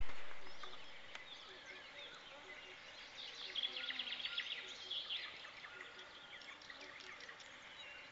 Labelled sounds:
Oriental Cuckoo (Cuculus optatus)
- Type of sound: song
- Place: Kilemarskiy rayon, Mari El Republic, Russian Federation
- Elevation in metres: 90
- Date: 2013-05-30 05:00